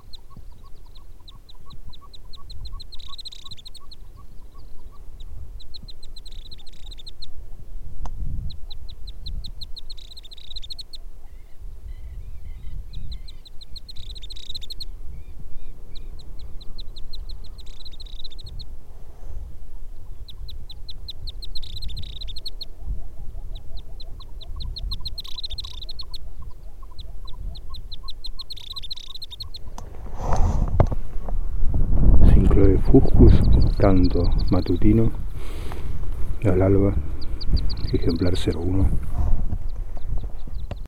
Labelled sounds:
Buff-winged Cinclodes (Cinclodes fuscus)
- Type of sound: song